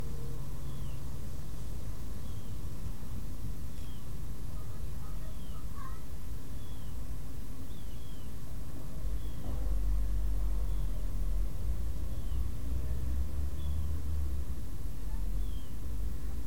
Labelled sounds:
Arctic Tern (Sterna paradisaea)
- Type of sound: flight call, nocturnal flight call
- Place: Bempton, East Riding of Yorkshire, England, United Kingdom
- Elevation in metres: 70
- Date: 2023-08-12 21:29